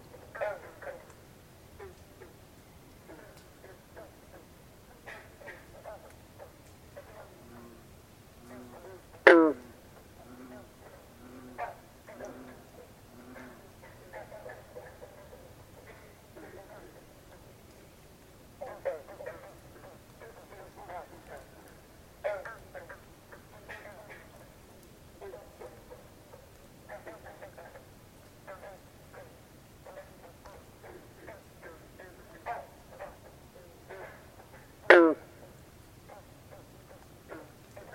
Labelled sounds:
Bronze Frog (Aquarana clamitans)
- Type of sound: advertisement call